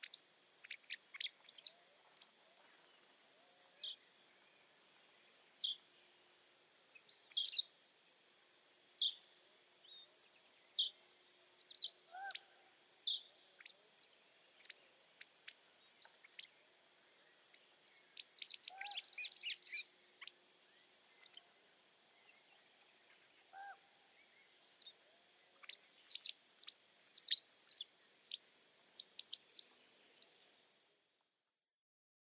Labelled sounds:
White Wagtail (Motacilla alba)
- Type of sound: song